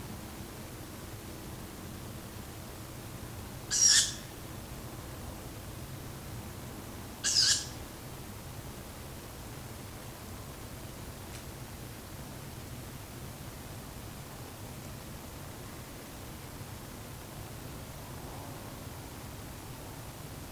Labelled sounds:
Tawny Owl (Strix aluco)
- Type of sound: begging call